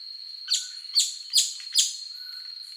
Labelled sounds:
Streak-capped Treehunter (Thripadectes virgaticeps)
- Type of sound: call
- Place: RNA Arrierito Antioqueño, Anorí, Antioquia, Colombia
- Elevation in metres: 1800
- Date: 2017-01-04 06:30